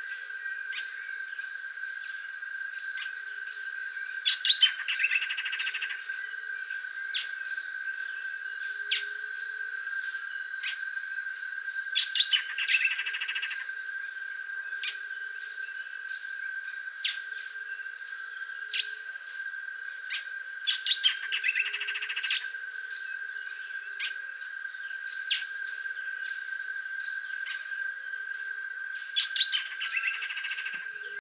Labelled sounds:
Black-headed Saltator (Saltator atriceps)
- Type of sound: dawn song